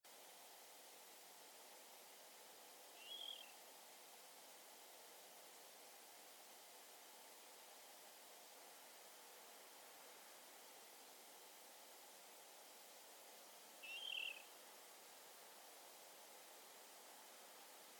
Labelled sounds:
Water Rail (Rallus aquaticus)
- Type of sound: nocturnal flight call
- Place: Coulaines, Sarthe, Pays de la Loire, France
- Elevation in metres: 50
- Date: 2021-02-22 01:30